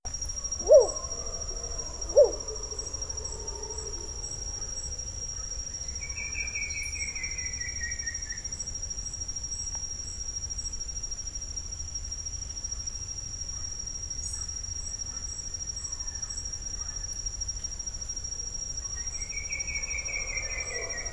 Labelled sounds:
Mottled Owl (Strix virgata)
- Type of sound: song
- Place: Pipeline Road, Soberania National Park, Panama
- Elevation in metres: 70
- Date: 2017-03-09 06:02
- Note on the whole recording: Two Mottled Owls were calling back and forth, out of view in the dark, deep woods. Songs here are at 0:00, 0:51, 1:17, 1:43, and 2:05